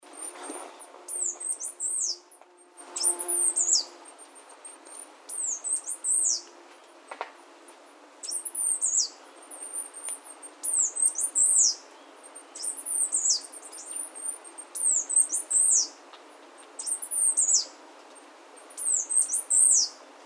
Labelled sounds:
White-browed Brushfinch (Arremon torquatus)
- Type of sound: song
- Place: Corani Aqueduct Road, Cochabamba, Bolivia
- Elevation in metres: 2600
- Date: 2008-09-16 08:00
- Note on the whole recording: Response to playback from a bird in understory of humid temperate woodland edge